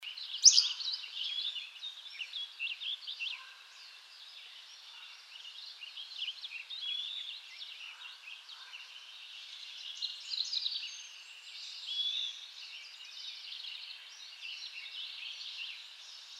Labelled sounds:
Hammond's Flycatcher (Empidonax hammondii)
- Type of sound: song, song phrase
- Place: Lower Penstemon CG, South Hills, Idaho, United States
- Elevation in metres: 2000
- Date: 2018-06-13 05:26